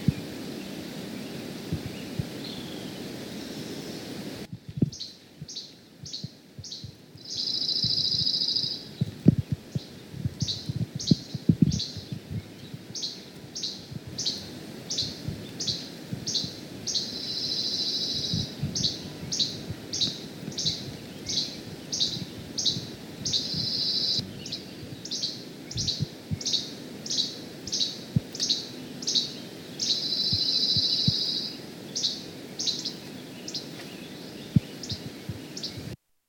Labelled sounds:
Least Flycatcher (Empidonax minimus)